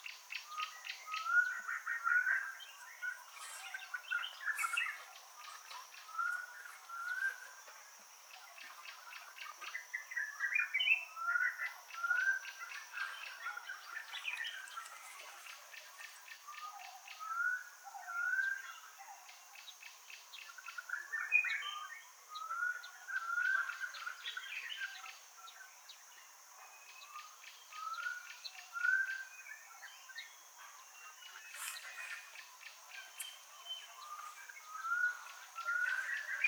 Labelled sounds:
Black Cuckoo (Cuculus clamosus)
- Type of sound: song